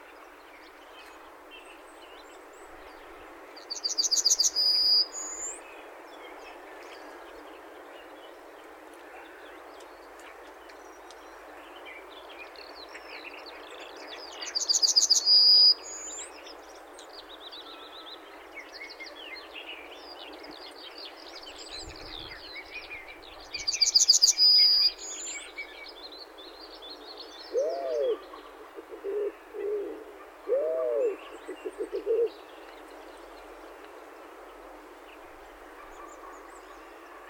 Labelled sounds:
Yellowhammer (Emberiza citrinella)
- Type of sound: song